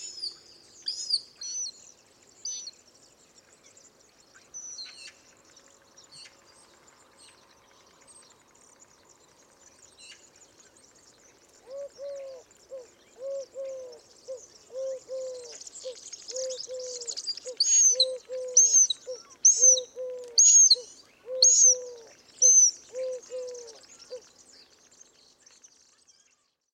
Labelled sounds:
Western Marsh Harrier (Circus aeruginosus)